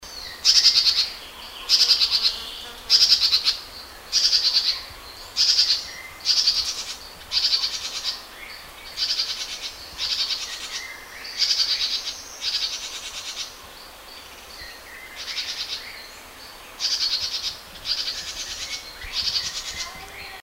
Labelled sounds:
Malagasy Paradise Flycatcher (Terpsiphone mutata)
- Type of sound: call
- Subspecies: mutata
- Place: Mantadia National Park, Moramanga, Toamasina, Madagascar
- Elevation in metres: 950
- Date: 2013-11-17 10:30